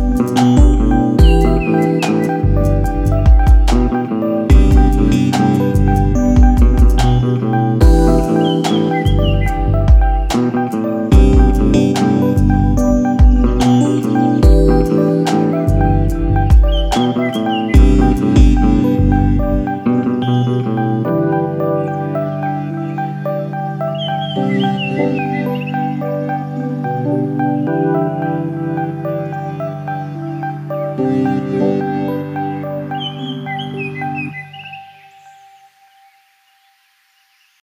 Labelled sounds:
Baltimore Oriole (Icterus galbula)
- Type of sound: song